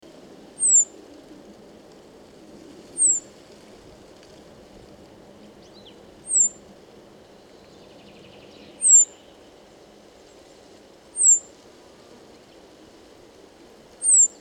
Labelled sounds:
Cirl Bunting (Emberiza cirlus)
- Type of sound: call
- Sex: male
- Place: Forêt Domaniale des Trois Pignons (near Arbonne-la-Forêt), Seine-et-Marne, Île-de-France, France
- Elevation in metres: 70
- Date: 2016-03-22 11:30